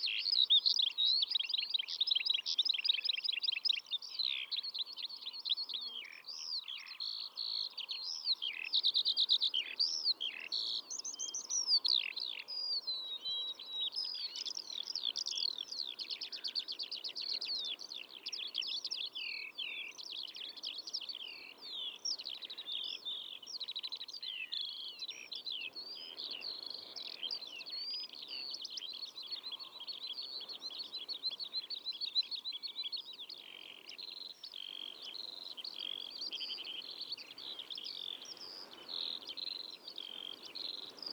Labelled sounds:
Eurasian Skylark (Alauda arvensis)
- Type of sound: song